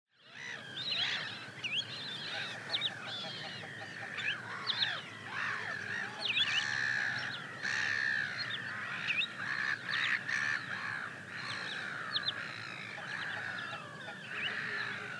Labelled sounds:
Spotted Redshank (Tringa erythropus)
- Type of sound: call
- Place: Hjälstaviken, Uppland, Sweden
- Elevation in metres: 50
- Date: 2011-07-12 21:00
- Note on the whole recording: Three fragments